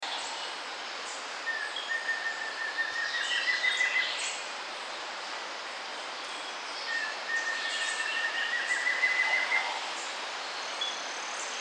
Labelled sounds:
Mayan Antthrush (Formicarius moniliger)
- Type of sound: song
- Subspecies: moniliger
- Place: Reserva de la Biosfera Selva el Ocote, Chiapas, Mexico
- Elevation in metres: 950
- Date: 2015-03-22 07:42
- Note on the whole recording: Same bird as XC261414, XC261415. [Quiet voice of this species in the background is playback]